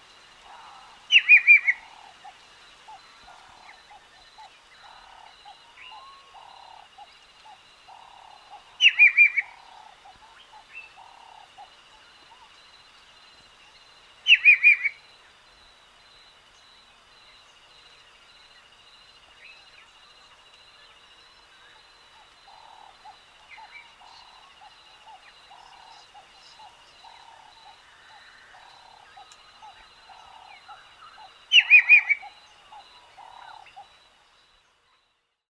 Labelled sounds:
Red-faced Mousebird (Urocolius indicus)
- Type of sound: call